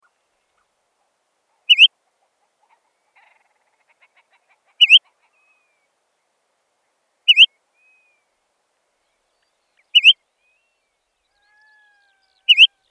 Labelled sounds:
Spotted Redshank (Tringa erythropus)
- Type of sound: call
- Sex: male
- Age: adult
- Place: Budle Bay, Northumberland, England, United Kingdom
- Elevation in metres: 0
- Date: 1992-09-12 11:30